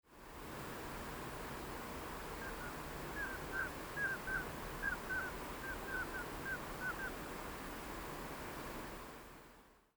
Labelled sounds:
Common Scoter (Melanitta nigra)
- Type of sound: nocturnal flight call
- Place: Holmfirth, West Yorkshire, England, United Kingdom
- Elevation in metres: 150
- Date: 2021-03-18 02:09